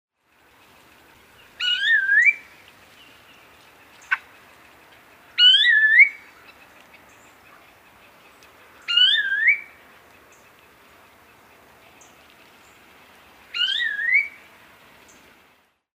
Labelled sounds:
Clay-colored Thrush (Turdus grayi)
- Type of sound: call
- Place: Estero Llano Grande SP, Weslaco, Hidalgo County, Texas, United States
- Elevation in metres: 20
- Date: 2017-12-17 07:22